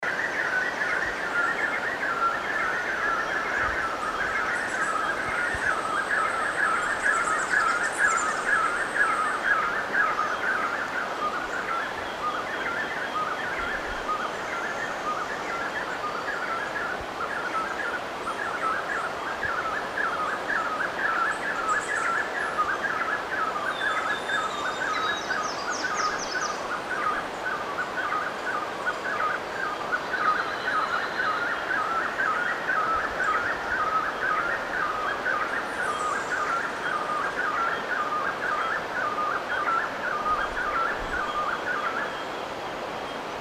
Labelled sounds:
Black-breasted Wood Quail (Odontophorus leucolaemus)
- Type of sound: song
- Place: Cinchona, Costa Rica
- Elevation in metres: 1000
- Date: 2012-01-09
- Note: background noise from river